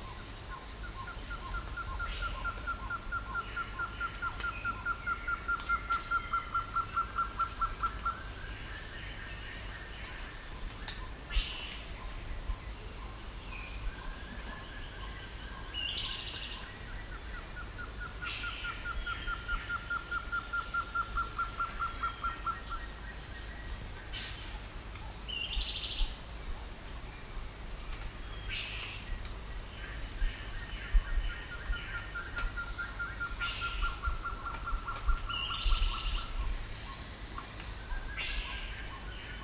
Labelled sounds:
Blue-crowned Trogon (Trogon curucui)
- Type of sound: song